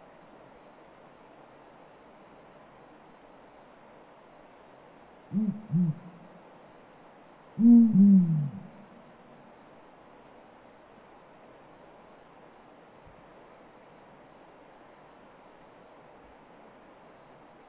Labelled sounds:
Blakiston's Fish Owl (Bubo blakistoni)
- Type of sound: duet